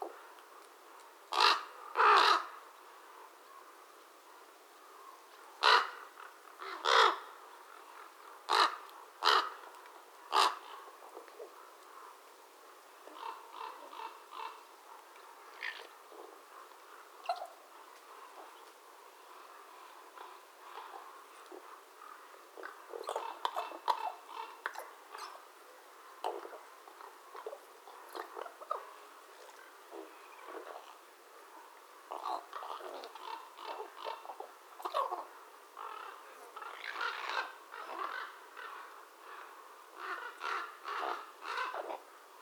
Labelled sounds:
Northern Raven (Corvus corax)